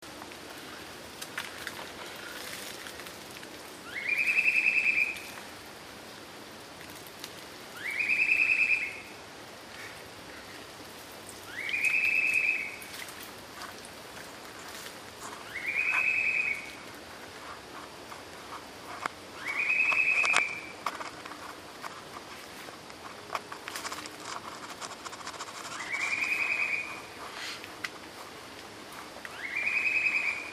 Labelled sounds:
Grey-hooded Attila (Attila rufus)
- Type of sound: call
- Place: Terra de Areia, Rio Grande do Sul, Brazil
- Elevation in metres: 20
- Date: 2011-07-16 17:00